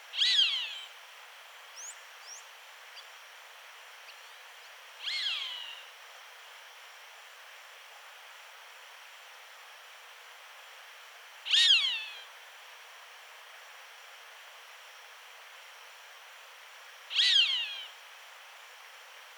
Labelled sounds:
Roadside Hawk (Rupornis magnirostris)
- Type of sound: song